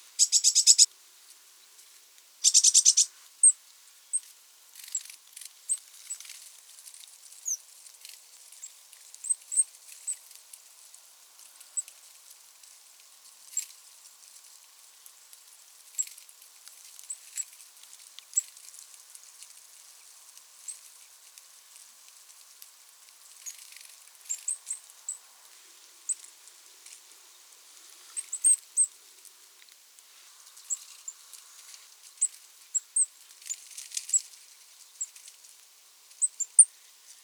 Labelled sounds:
Eurasian Blue Tit (Cyanistes caeruleus)
- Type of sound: alarm call, call, flight call, feeding calls, thin calls
- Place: Buc, Yvelines, Île-de-France, France
- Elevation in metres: 150
- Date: 2018-12-15 08:30